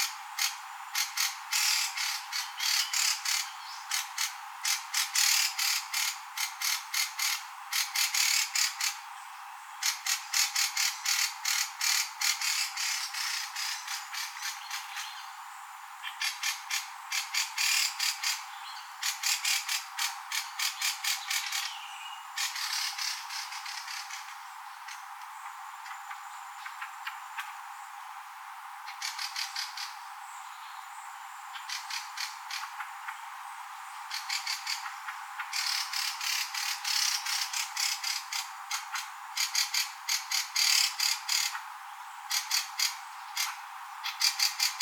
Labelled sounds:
Fieldfare (Turdus pilaris)
- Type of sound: alarm call